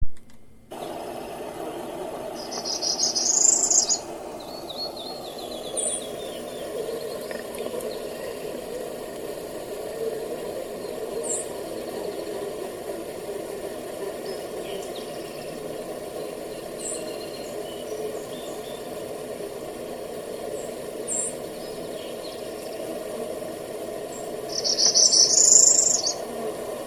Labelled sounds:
Northern Parula (Setophaga americana)
- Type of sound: song, song - slight variant
- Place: United States Blue Marsh Lake Stilling Basin, Berks County, United States
- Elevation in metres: 90
- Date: 2009-04-26 17:33